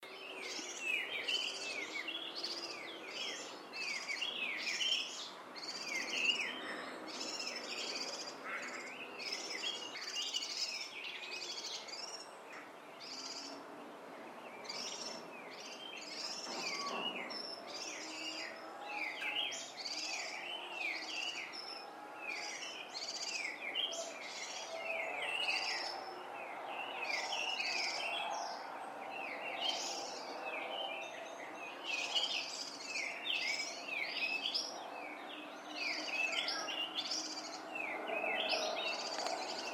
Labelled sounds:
Cape White-eye (Zosterops virens)
- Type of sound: call
- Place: Grahamstown, Western District, Eastern Cape, South Africa
- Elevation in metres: 600
- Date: 2018-08-23 06:30
- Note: Birds heard calling in the dawn chorus while still dark in late winter from a suburban garden